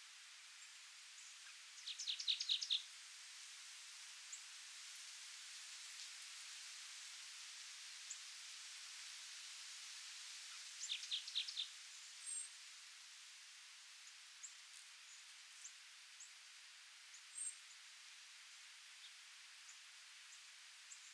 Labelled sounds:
Canyon Towhee (Melozone fusca)
- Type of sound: song